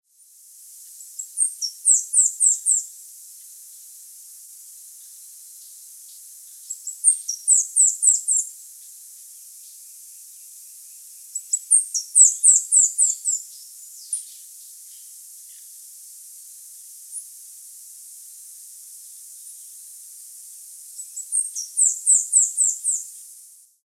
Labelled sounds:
Saffron-billed Sparrow (Arremon flavirostris)
- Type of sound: song
- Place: PN Iguazu, Sendero Macuco, Misiones, Argentina
- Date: 1995-10-12